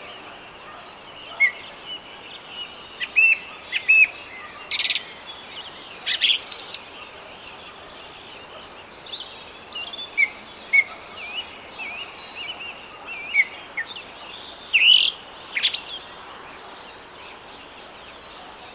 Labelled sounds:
Song Thrush (Turdus philomelos)
- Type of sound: song